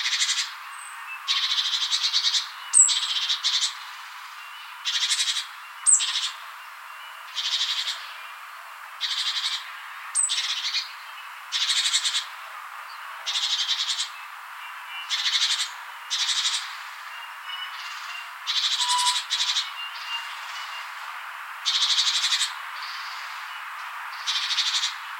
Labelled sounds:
Great Tit (Parus major)
- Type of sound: alarm call